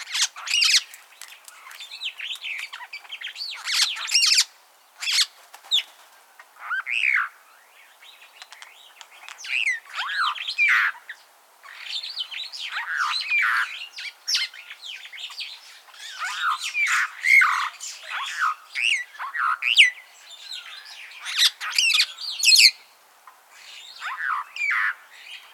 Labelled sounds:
Rüppell's Starling (Lamprotornis purpuroptera)
- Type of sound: song